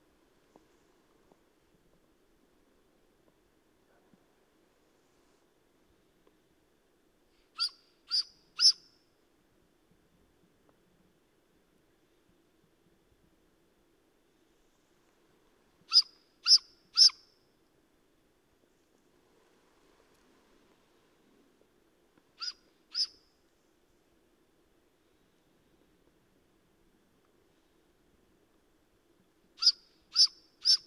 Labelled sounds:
Great Grey Owl (Strix nebulosa)